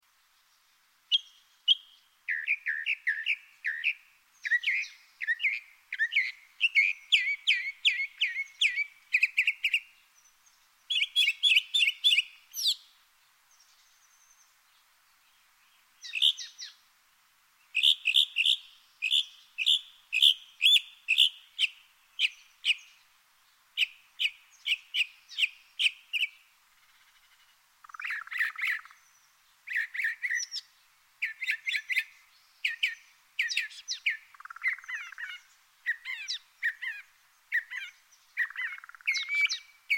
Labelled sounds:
Northern Mockingbird (Mimus polyglottos)
- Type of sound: song
- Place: Los Altos, Santa Clara County, California, United States
- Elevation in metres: 40
- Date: 2007-07-01 07:20